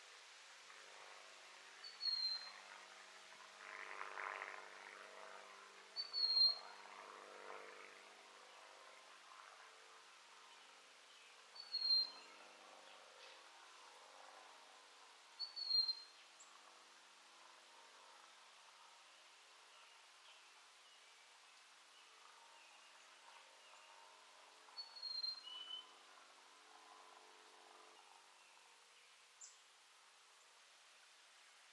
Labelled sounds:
Black-capped Chickadee (Poecile atricapillus)
- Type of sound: song
- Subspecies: garrinus
- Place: Fort Collins, Larimer County, Colorado, United States
- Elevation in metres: 1500
- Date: 2016-06-10 14:00
- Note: Residential neighborhood in Fort Collins, Colorado